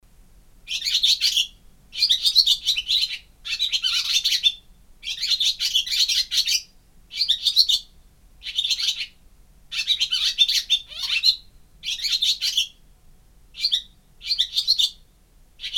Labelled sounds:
Barn Swallow (Hirundo rustica)
- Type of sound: call
- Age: juvenile
- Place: Ryedale District (near Helperthorpe), North Yorkshire, England, United Kingdom
- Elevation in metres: 80
- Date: 2011-08-04 04:50
- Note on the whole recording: Barn swallow juvenile singing ..? parabolic